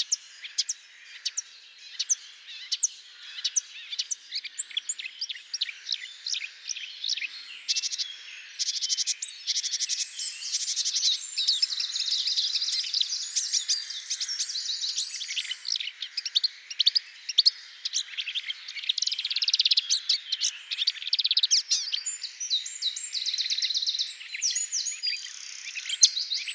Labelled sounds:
Marsh Warbler (Acrocephalus palustris)